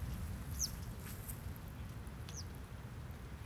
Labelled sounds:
Citrine Wagtail (Motacilla citreola)
- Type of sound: flight call
- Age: juvenile
- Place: Lerwick, Shetland Islands, Scotland, United Kingdom
- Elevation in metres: 20
- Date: 2023-09-29 15:00
- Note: Two calls from migrant juvenile frequenting playing field